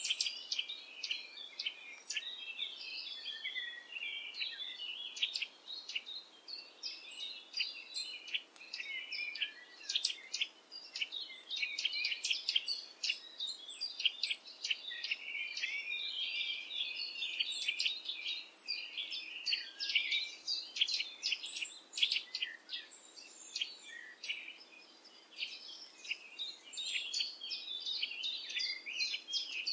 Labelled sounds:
Eurasian Nuthatch (Sitta europaea)
- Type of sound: begging call